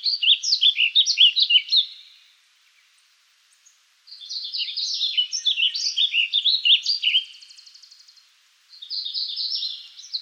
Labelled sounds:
Warbling Vireo (Vireo gilvus)
- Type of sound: song